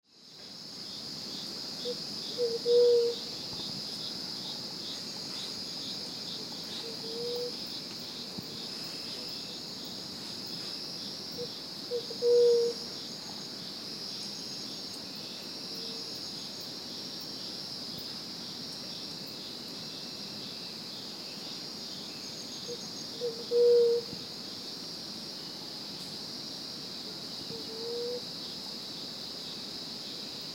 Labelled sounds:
White-tipped Dove (Leptotila verreauxi)
- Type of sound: song
- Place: Reserva Natural La Ceiba (Zapotillo - Loja) Cabeza de Toro, Ecuador
- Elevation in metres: 460
- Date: 2015-04-30 17:00